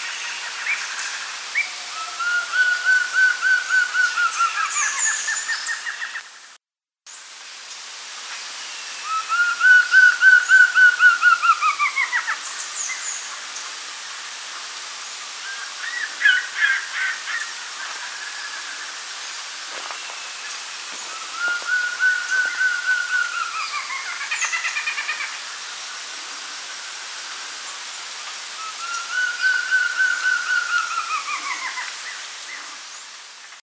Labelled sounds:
Plumbeous Antvireo (Dysithamnus plumbeus)
- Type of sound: song